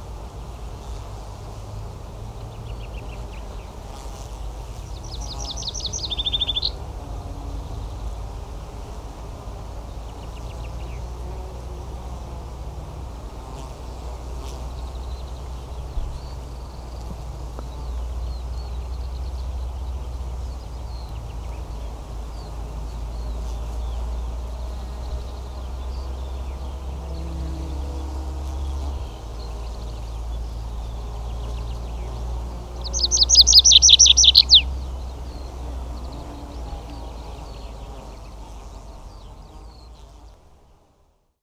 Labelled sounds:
Tree Pipit (Anthus trivialis)
- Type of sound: song